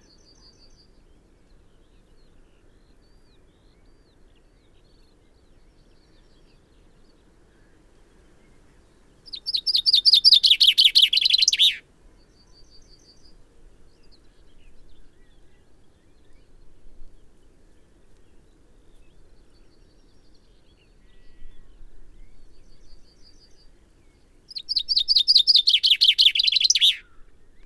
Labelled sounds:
Common Chaffinch (Fringilla coelebs)
- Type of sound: song